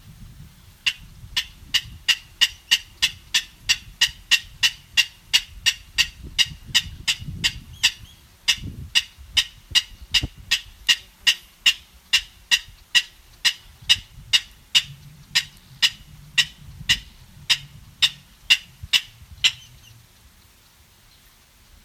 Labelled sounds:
King Rail (Rallus elegans)
- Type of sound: call
- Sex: male
- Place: Backridge Rd., Jefferson County, Texas, United States
- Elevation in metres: 0
- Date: 2016-12-28 11:00
- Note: Recorded with iPhone SE. Amplification, high pass filter used in Audacity. Same bird as XC383660 and XC383661